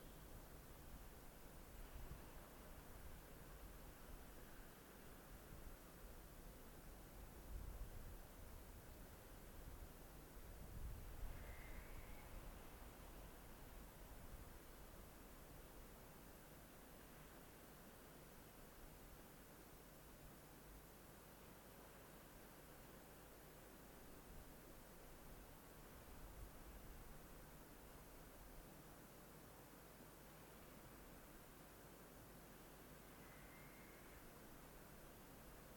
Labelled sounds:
Western Barn Owl (Tyto alba)
- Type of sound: call